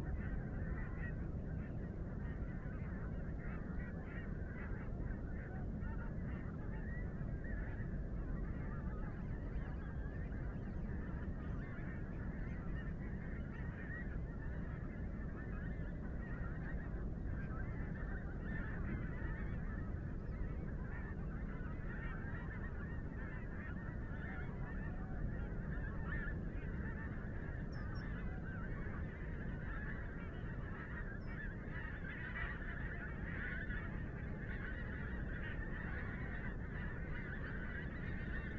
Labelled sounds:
Pink-footed Goose (Anser brachyrhynchus)